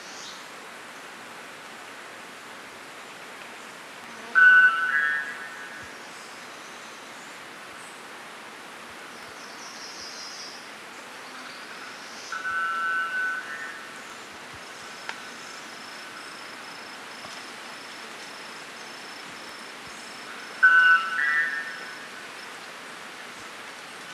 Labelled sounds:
White Bellbird (Procnias albus)
- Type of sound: song